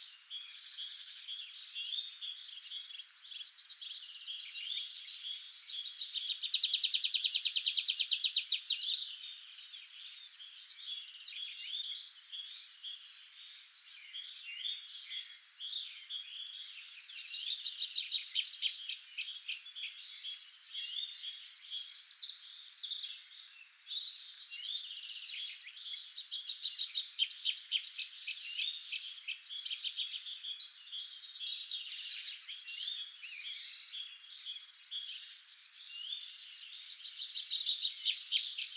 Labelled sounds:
Tree Pipit (Anthus trivialis)
- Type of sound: song